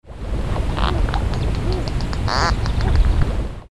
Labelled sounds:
Wren-like Rushbird (Phleocryptes melanops)
- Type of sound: song
- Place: La Verdosa, 25 de Mayo, Buenos Aires, Argentina
- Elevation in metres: 25
- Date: 2001-10-20